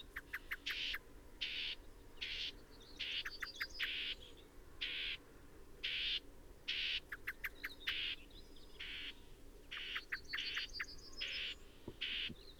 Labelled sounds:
Common Blackbird (Turdus merula)